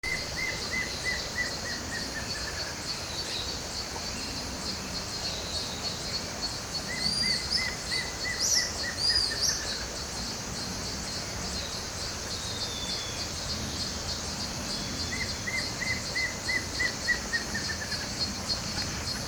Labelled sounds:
Plain Antvireo (Dysithamnus mentalis)
- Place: Parque Natural Municipal da Serra do Itapet, Brazil
- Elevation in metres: 810
- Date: 2009-10-30 10:30